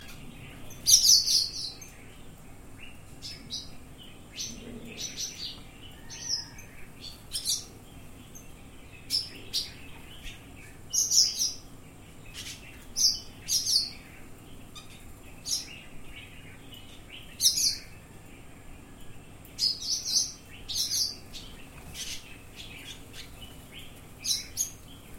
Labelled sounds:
Red-chested Swallow (Hirundo lucida)
- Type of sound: call, flight call
- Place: Kafolo lodge, Kafolo, Ivory Coast
- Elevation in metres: 220
- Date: 2016-05-03 06:00
- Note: Birds nesting inside the lodge